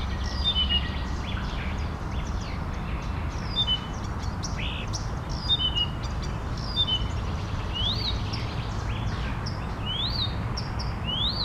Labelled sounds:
Blyth's Reed Warbler (Acrocephalus dumetorum)
- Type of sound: song